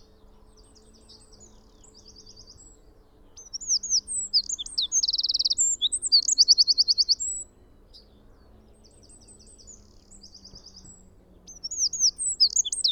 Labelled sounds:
Eurasian Wren (Troglodytes troglodytes)